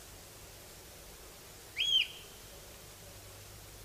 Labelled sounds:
Eurasian Oystercatcher (Haematopus ostralegus)
- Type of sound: nocturnal flight call
- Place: Pléhédel, Côtes-d'Armor, Bretagne, France
- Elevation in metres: 90
- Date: 2021-04-01 00:30